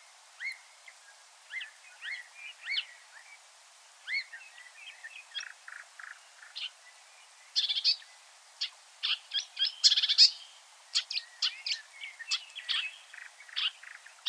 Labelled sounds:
Marsh Warbler (Acrocephalus palustris)
- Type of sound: song